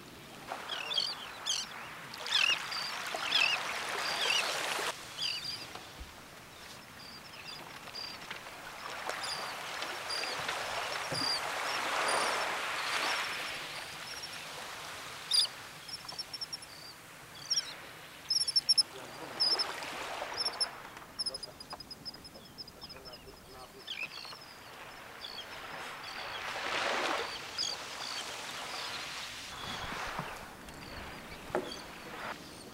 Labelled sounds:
Lesser Crested Tern (Thalasseus bengalensis)